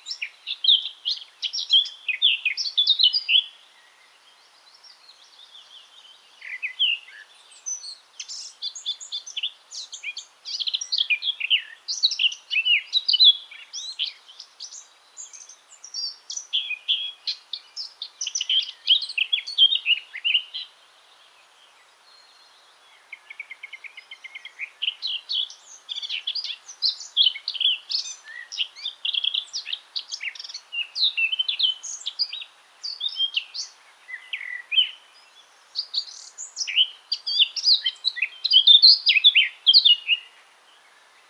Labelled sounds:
Eurasian Blackcap (Sylvia atricapilla)
- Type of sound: song